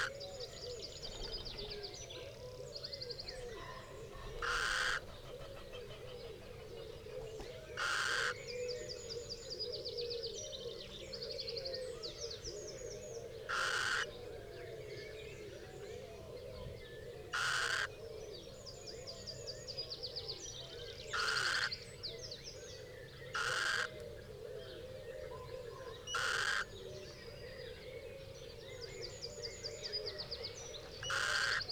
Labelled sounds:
Little Owl (Athene noctua)
- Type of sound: call